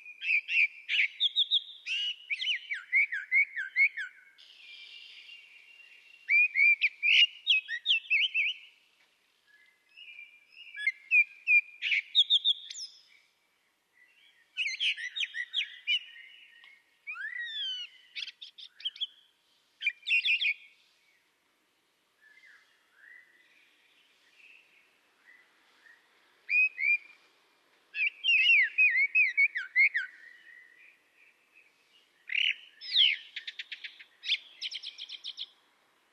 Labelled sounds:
Chinese Blackbird (Turdus mandarinus)
- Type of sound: song
- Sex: male
- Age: adult
- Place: Yingzhou Park (North Gate) (near Shanghai), Shang Hai Shi, China
- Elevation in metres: 0
- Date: 2018-04-03 06:00